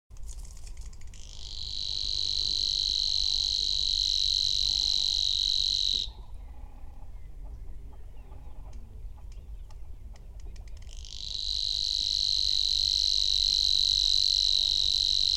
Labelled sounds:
Savi's Warbler (Locustella luscinioides)
- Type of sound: song
- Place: Grystaviken, Enköping, Uppsala län, Sweden
- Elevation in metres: 0
- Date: 2021-05-11 21:38
- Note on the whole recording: SNR 58dB(ISO/ITU) Obs på Artportalen